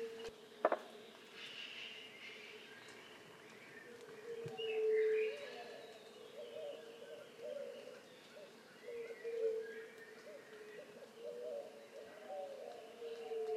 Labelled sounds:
Pale-billed Woodpecker (Campephilus guatemalensis)